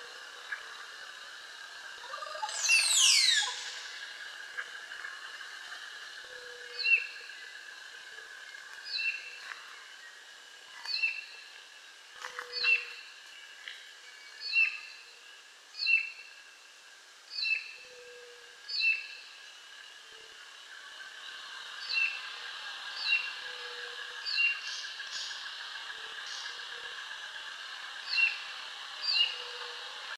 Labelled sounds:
Hauxwell's Thrush (Turdus hauxwelli)